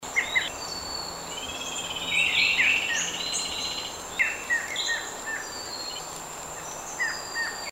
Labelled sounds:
Black-hooded Antshrike (Thamnophilus bridgesi)
- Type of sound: call
- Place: Carara National Park, Puntarenas Province, Costa Rica
- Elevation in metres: 20
- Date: 2014-01-19 09:30